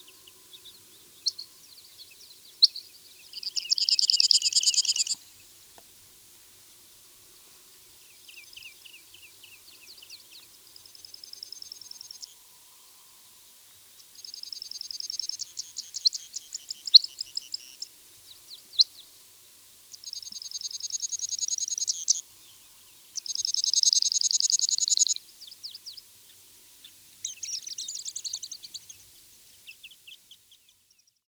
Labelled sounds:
Pechora Pipit (Anthus gustavi)
- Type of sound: song